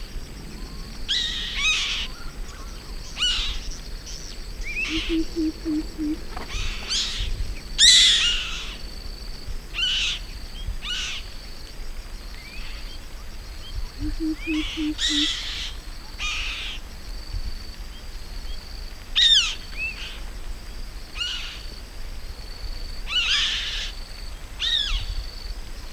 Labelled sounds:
Black-winged Kite (Elanus caeruleus)
- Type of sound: alarm call